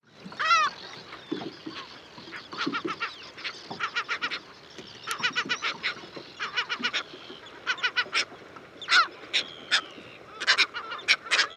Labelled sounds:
Lesser Black-backed Gull (Larus fuscus)
- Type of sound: call
- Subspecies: fuscus
- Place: Obbolostenarna, Umeå Municipality, Sweden
- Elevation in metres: -10
- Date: 2019-07-11 21:30